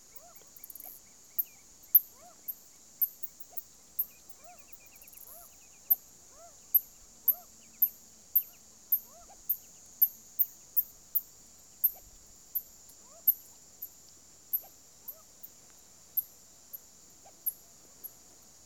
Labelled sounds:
South American Painted-snipe (Nycticryphes semicollaris)